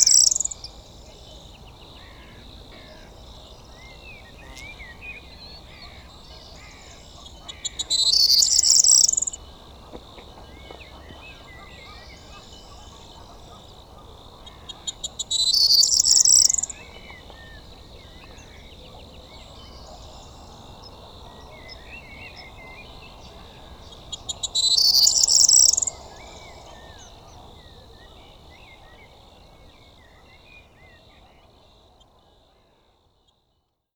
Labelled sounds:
Corn Bunting (Emberiza calandra)
- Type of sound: song